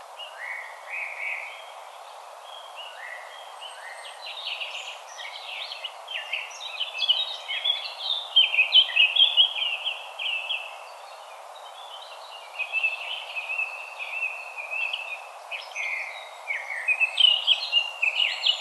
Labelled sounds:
Eurasian Blackcap (Sylvia atricapilla)
- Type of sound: song